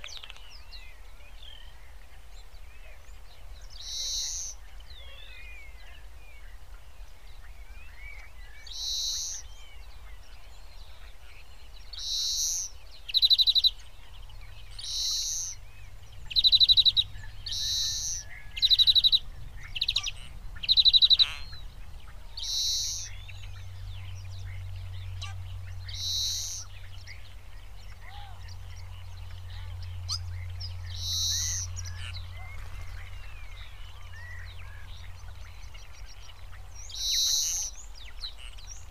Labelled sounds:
European Greenfinch (Chloris chloris)